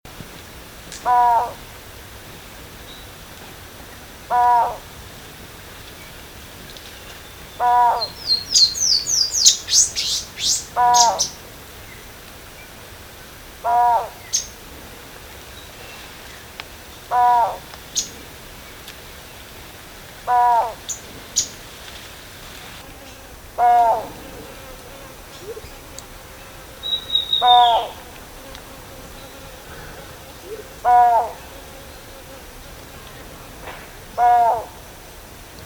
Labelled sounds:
Broad-billed Motmot (Electron platyrhynchum)
- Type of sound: song
- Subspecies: pyrrholaemum
- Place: Provincia de Andrés Ibáñez, Departamento de Santa Cruz, Bolivia
- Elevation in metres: 500
- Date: 2017-06-30 10:30